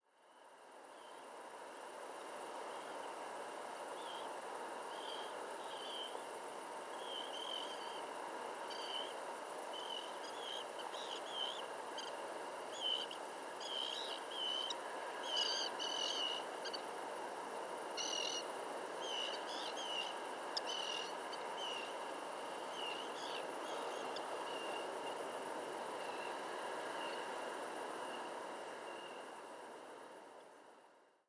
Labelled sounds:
Common Tern (Sterna hirundo)
- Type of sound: nocturnal flight call
- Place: Landsort, Nynäshamn Municipality, Stockholms län, Sweden
- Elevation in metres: 10
- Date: 2023-08-19 22:00